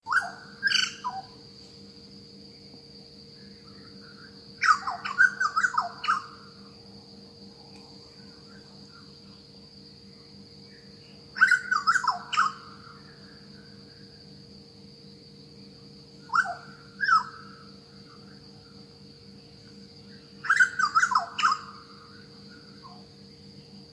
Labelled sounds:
Silver-backed Butcherbird (Cracticus argenteus)
- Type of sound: dawn song
- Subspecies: colletti
- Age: adult
- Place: Batchelor, Coomalie Shire, Northern Territory, Australia
- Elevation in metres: 110
- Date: 2021-08-22 06:12